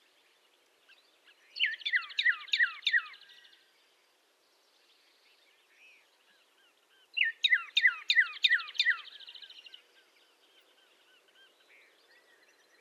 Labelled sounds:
Pyrrhuloxia (Cardinalis sinuatus)
- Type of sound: song